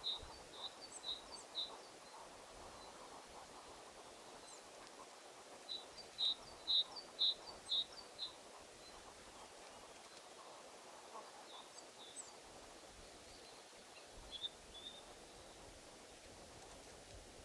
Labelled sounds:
Semicollared Flycatcher (Ficedula semitorquata)